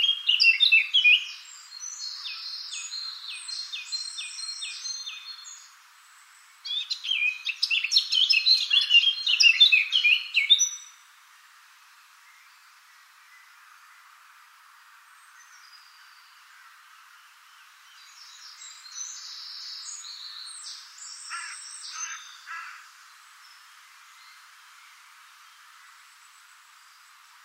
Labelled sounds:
Eurasian Blackcap (Sylvia atricapilla)
- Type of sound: song